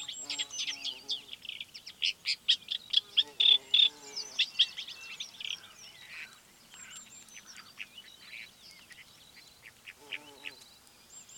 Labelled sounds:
Red-backed Shrike (Lanius collurio)